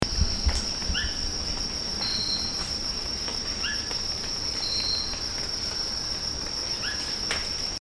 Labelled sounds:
White-winged Cotinga (Xipholena atropurpurea)
- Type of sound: call
- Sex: male
- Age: adult
- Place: RPPN Estação Veracel, Porto Seguro-BA, Bahia, Brazil
- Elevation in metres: 80
- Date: 2022-07-01 07:00